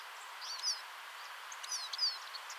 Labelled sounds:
Eurasian Siskin (Spinus spinus)
- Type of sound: call
- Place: Baikal Ringing Station, Tankhoy, Irkutsk, Russian Federation
- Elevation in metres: 440
- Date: 2018-05-17 05:46